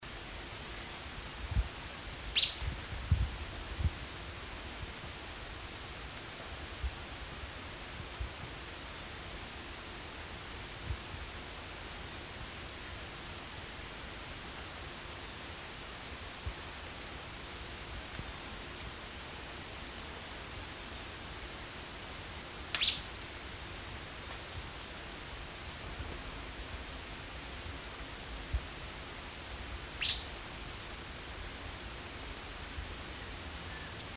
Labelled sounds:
Chestnut-crowned Gnateater (Conopophaga castaneiceps)
- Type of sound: call
- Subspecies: chapmani
- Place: Zamora-Chinchipe: above 'Cabañas Yankuam' 2 km S Las Orchideas, Nangaritza Valley, Ecuador
- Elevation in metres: 1600
- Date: 2008-02-11 07:35